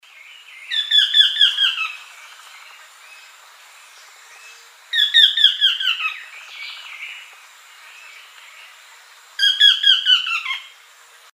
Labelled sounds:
Buff-throated Foliage-gleaner (Automolus ochrolaemus)
- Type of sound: song
- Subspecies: ochrolaemus
- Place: Quebrada Upaquihua, Peru
- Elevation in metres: 300
- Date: 2010-12-28